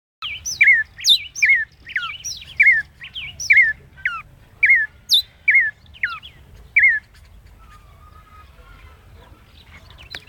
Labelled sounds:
Long-billed Wren (Cantorchilus longirostris)
- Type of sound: song
- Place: Assentamentos no pé da Serra Grande-Pão de Açúcar-alagoas-Brasil, Brazil
- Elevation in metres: 200
- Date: 2012-07-14 08:17
- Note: inédito som de dueto .A medida que se avança mata adentro se encontra outros sons diferentes d cantos desse incrível pássaro